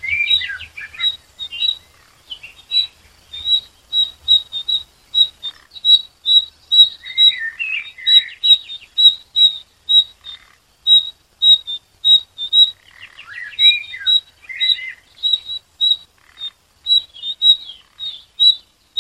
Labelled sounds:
Common Nightingale (Luscinia megarhynchos)
- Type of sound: call